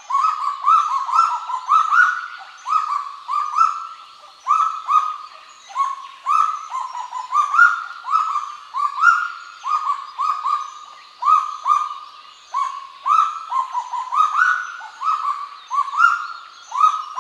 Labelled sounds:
Kagu (Rhynochetos jubatus)
- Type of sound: song